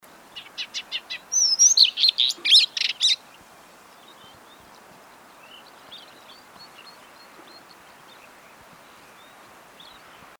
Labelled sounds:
Sabota Lark (Calendulauda sabota)
- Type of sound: song
- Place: Kenhardt (tanks south of town), Northern Cape, South Africa
- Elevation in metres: 950
- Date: 2017-09-16